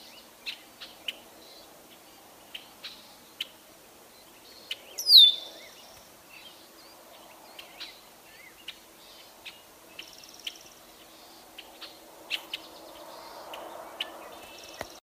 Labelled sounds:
Red-winged Blackbird (Agelaius phoeniceus)
- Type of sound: call